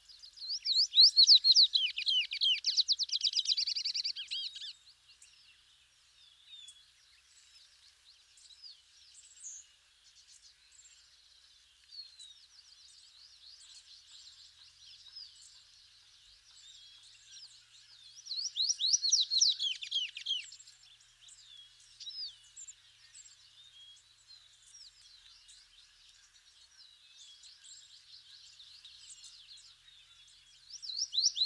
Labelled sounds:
Cinnamon-rumped Seedeater (Sporophila torqueola)